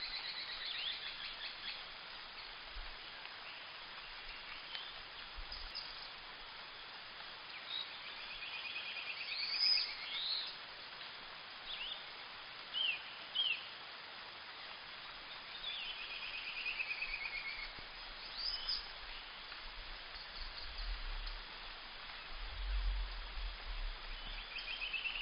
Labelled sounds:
Black-banded Woodcreeper (Dendrocolaptes picumnus)
- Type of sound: call